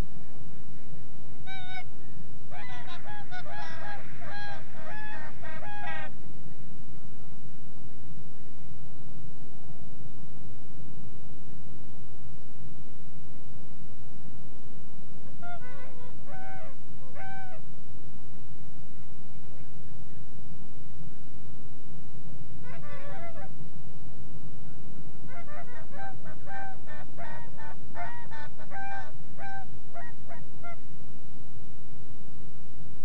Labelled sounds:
Whooper Swan (Cygnus cygnus)
- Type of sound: nocturnal flight call